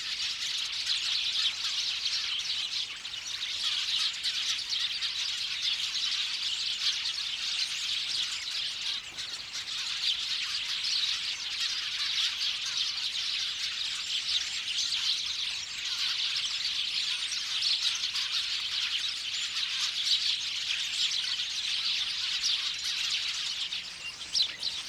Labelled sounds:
Eurasian Tree Sparrow (Passer montanus)